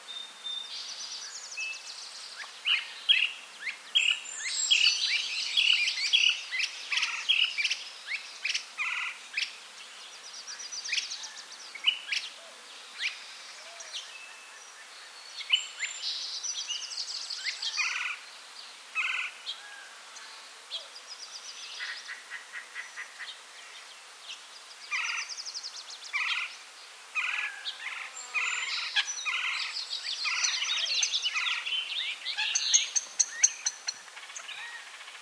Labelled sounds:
Nutting's Flycatcher (Myiarchus nuttingi)
- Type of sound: call